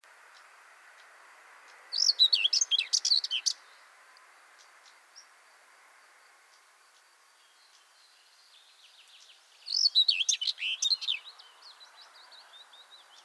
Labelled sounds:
Common Whitethroat (Curruca communis)
- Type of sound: song
- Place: Wahner Heide, Hühnerbruch, Germany
- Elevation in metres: 110
- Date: 2020-05-26 10:31
- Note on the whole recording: Calling out of alone standing pine